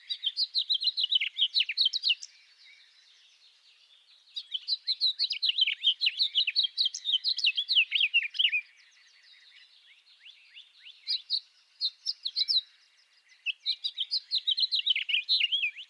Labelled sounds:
House Finch (Haemorhous mexicanus)